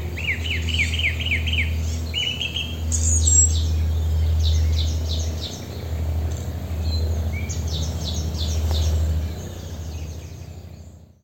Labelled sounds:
Song Thrush (Turdus philomelos)
- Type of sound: song